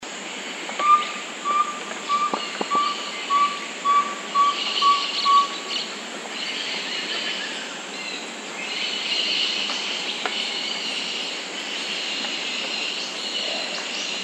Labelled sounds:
Rusty-belted Tapaculo (Liosceles thoracicus)
- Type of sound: song
- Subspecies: erithacus
- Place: Gareno Lodge, 80km east of Tena, Napo, Ecuador
- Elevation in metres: 380
- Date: 2007-01-20 11:03